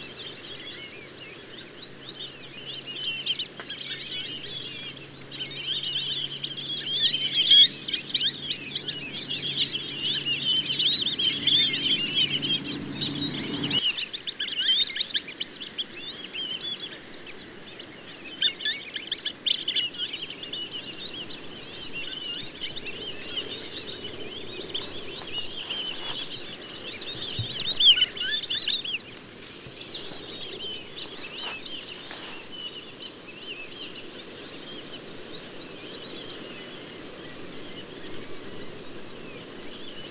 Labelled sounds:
Black-bellied Whistling Duck (Dendrocygna autumnalis)
- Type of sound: flight call